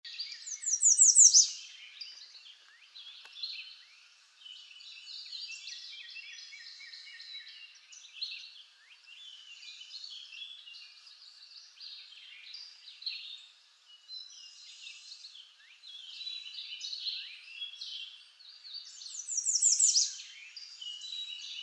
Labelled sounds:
American Redstart (Setophaga ruticilla)
- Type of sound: subsong
- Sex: male
- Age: adult
- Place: Greer Crossing Campground, Mark Twain NF, Missouri, United States
- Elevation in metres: 180
- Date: 2023-05-10 07:13
- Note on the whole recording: subsong of one-year-old male American Redstart